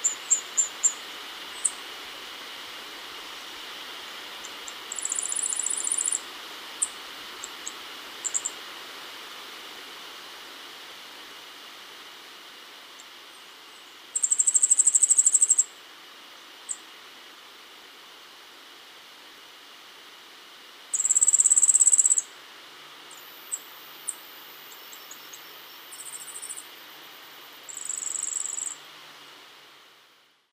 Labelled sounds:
Yellow-faced Grassquit (Tiaris olivaceus)